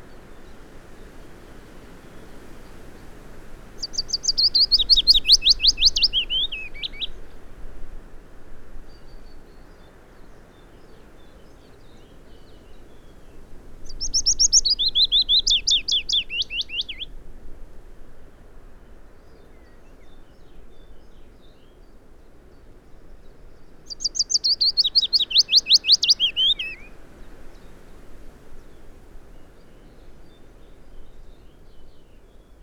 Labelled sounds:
Willow Warbler (Phylloscopus trochilus)
- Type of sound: song